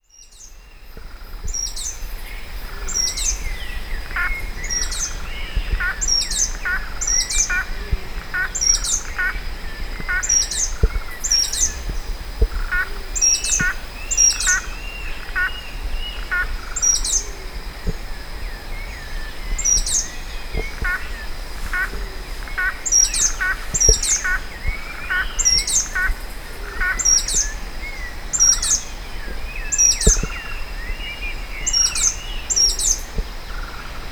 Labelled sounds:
Rio de Janeiro Antbird (Cercomacra brasiliana)
- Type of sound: song
- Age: adult
- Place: Boa Nova wet forest, Bahia, Brazil
- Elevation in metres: 800
- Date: 2020-02-02 09:00